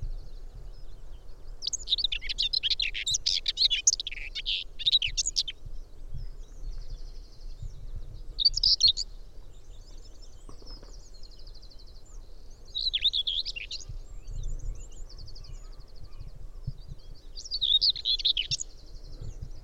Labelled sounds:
Common Whitethroat (Curruca communis)